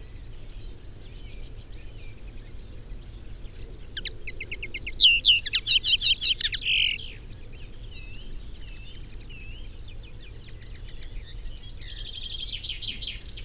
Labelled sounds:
Common Linnet (Linaria cannabina)
- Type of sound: song